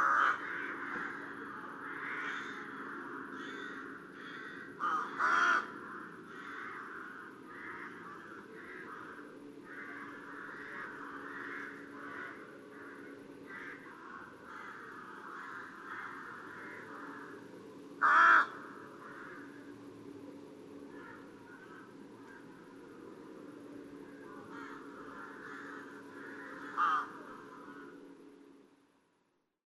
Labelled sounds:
Rook (Corvus frugilegus)
- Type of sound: call